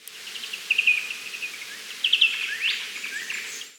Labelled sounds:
Fuscous Honeyeater (Ptilotula fusca)
- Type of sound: call
- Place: Capertee Valley, NSW, Australia
- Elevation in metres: 400
- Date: 2013-08-31 11:00